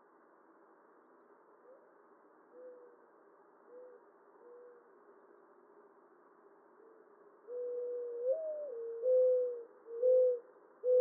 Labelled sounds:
Mourning Dove (Zenaida macroura)